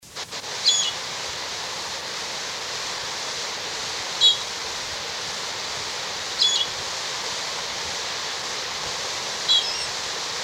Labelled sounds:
Andean Slaty Thrush (Turdus nigriceps)
- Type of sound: song
- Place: Jujuy: Termas de Reyes, 17 km W Jujuy, Argentina
- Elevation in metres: 1850
- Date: 1984-01-28
- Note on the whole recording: Ref.: NK 1983-84 no. 287. Semi-humid shrubbery